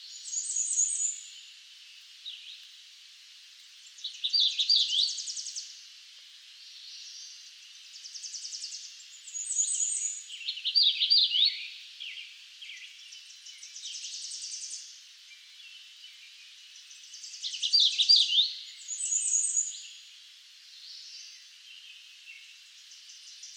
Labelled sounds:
Magnolia Warbler (Setophaga magnolia)
- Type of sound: song